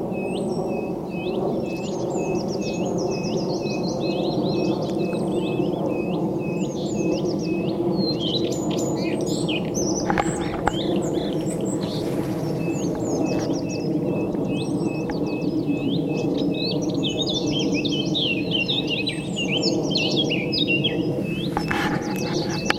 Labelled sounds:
Common Redstart (Phoenicurus phoenicurus)